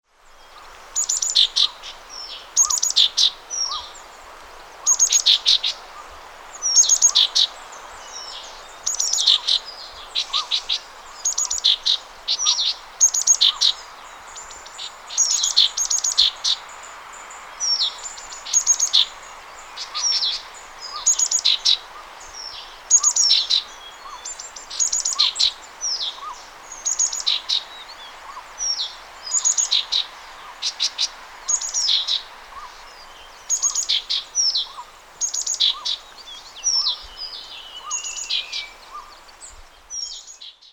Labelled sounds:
Green-backed Tit (Parus monticolus)
- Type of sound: song
- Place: Mawphlang, India
- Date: 2007-04-08